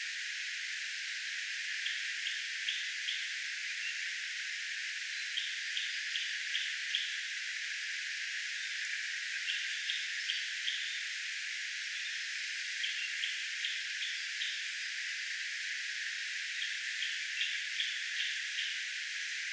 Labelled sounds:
Green-backed Camaroptera (Camaroptera brachyura)
- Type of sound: call